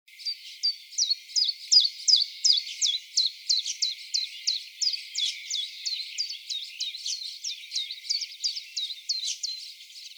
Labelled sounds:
Common Chiffchaff (Phylloscopus collybita)
- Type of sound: song
- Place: Gedser, Danmarksgade, Denmark
- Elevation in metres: 8
- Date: 2017-05-21 07:34
- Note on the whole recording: Low frequency cut away due to noise using